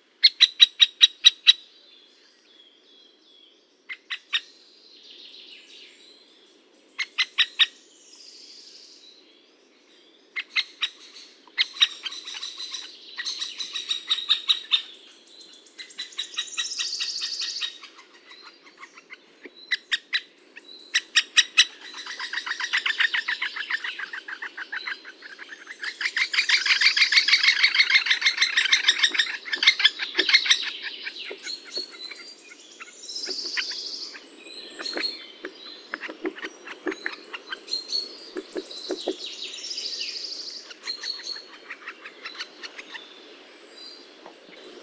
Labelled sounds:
Middle Spotted Woodpecker (Dendrocoptes medius)